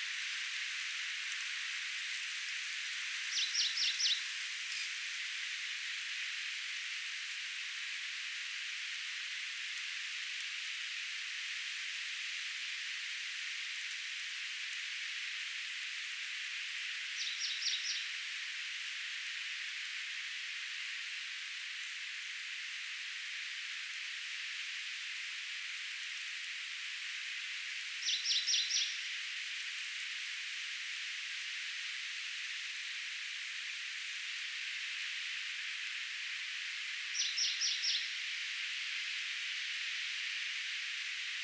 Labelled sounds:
Dusky Warbler (Phylloscopus fuscatus)
- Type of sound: song